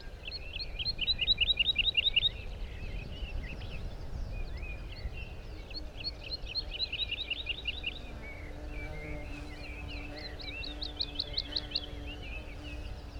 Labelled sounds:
Woodlark (Lullula arborea)
- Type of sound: song